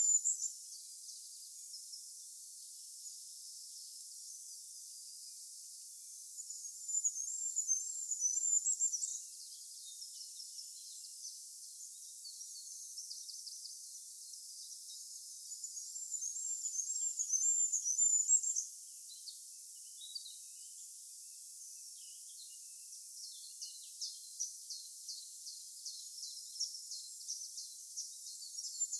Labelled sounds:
Goldcrest (Regulus regulus)
- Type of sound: song